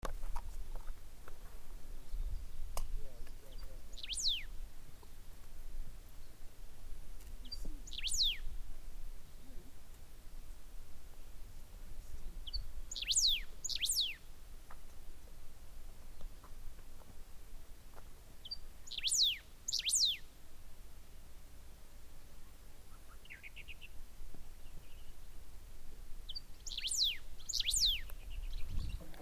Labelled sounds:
Collared Warbling Finch (Poospiza hispaniolensis)
- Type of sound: song
- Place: Isla de la Plata, PN Machalilla, Ecuador
- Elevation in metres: 75
- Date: 2009-03-14 15:20